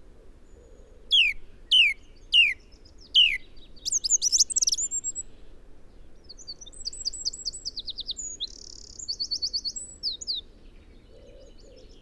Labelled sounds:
Song Thrush (Turdus philomelos)
- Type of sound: song